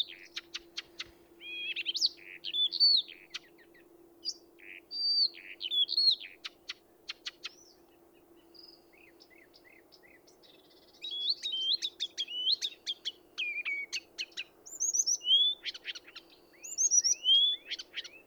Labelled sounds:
Blyth's Reed Warbler (Acrocephalus dumetorum)
- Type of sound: song